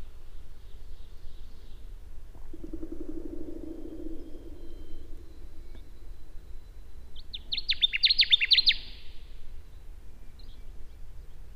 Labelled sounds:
Connecticut Warbler (Oporornis agilis)
- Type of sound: song